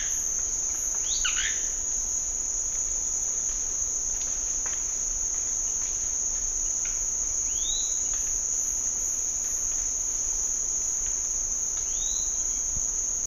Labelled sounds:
Blue-crowned Manakin (Lepidothrix coronata)